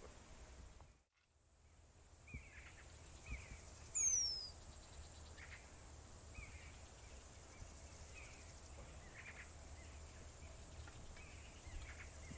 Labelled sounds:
White-crowned Penduline Tit (Remiz coronatus)
- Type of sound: call